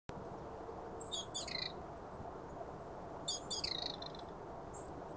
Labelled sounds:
Great Tit (Parus major)
- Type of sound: call
- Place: Oder-Spree (near Spreenhagen), Brandenburg, Germany
- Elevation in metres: 50
- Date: 2015-03-12 13:25